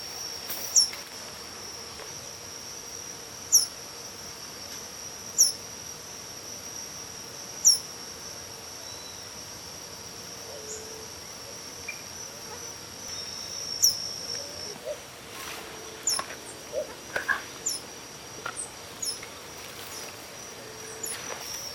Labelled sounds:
Blue-tufted Starthroat (Heliomaster furcifer)
- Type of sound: call
- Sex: male
- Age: adult
- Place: Reserva do Setor Sítio de Recreio Caraíbas-Goiânia, Goiás, Brazil
- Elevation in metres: 750
- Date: 2022-05-08 7:20